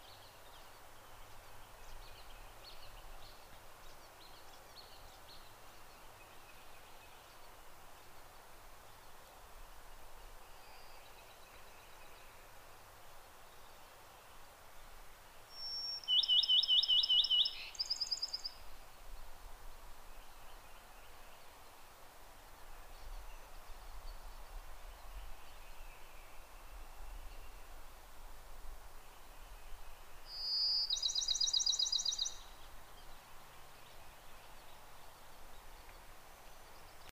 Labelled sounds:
Bachman's Sparrow (Peucaea aestivalis)
- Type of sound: song